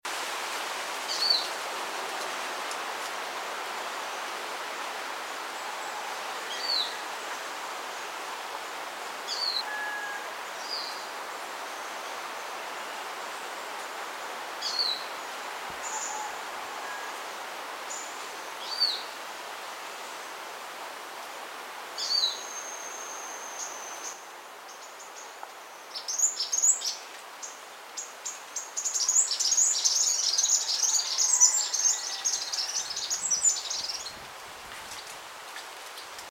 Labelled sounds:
Copper-throated Sunbird (Leptocoma calcostetha)
- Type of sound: call, song
- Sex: male
- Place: Palawan between Puerto Princesa and Sabang (mangroves), Philippines
- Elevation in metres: 10
- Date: 2010-04-22
- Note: Best section of cut is song near end